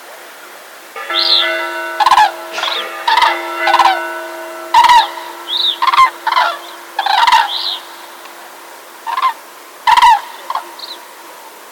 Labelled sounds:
Common Crane (Grus grus)
- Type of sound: nocturnal flight call